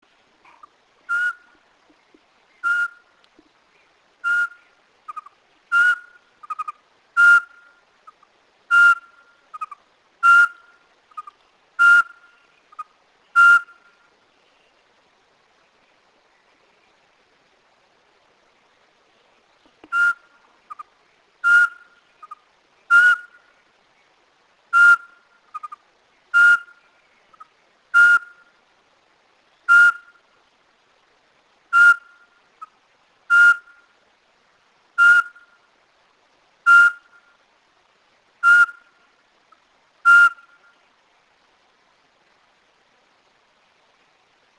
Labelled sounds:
Eurasian Pygmy Owl (Glaucidium passerinum)
- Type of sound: song
- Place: Wölzer Tauern, Austria
- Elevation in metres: 1600
- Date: 2011-03-24